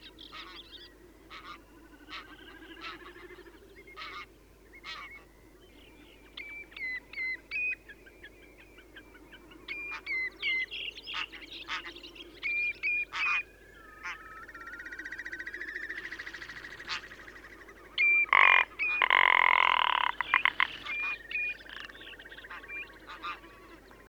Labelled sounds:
Rock Ptarmigan (Lagopus muta)
- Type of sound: display